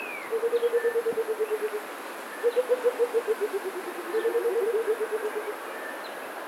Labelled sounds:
Burchell's Coucal (Centropus burchellii)
- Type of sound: song
- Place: Ponta do Ouro, Matutuíne, Mozambique
- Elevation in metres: 0
- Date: 2018-11-22 05:15